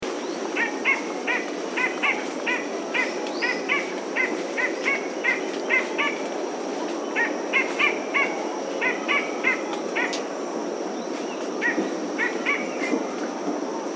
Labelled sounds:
White-throated Bulbul (Alophoixus flaveolus)
- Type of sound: call
- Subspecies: flaveolus
- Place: Digboi Oilfields, Assam, India
- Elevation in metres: 180
- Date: 2013-04-05 06:30